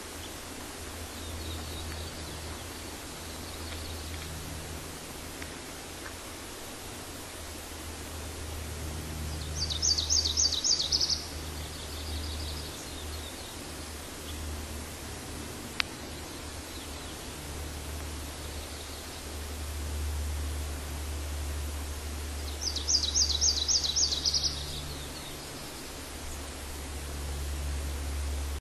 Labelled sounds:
Nashville Warbler (Leiothlypis ruficapilla)
- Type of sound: song